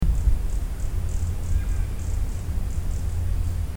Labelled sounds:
Glittering-bellied Emerald (Chlorostilbon lucidus)
- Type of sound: flight call
- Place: Araraquara, São Paulo, Brazil
- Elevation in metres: 600
- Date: 2012-06-19 07:00
- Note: FNJV 29530 - Casa da Floresta